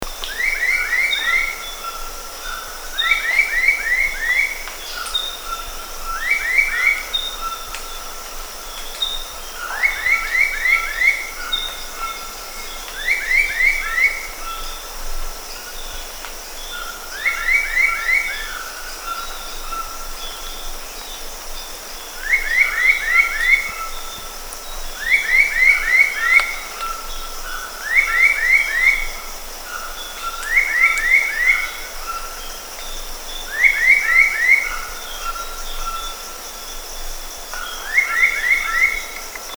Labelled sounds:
Citron-bellied Attila (Attila citriniventris)
- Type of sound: call
- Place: Porto Velho, Rondônia, Brazil
- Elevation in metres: 100
- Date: 2015-10-30 07:00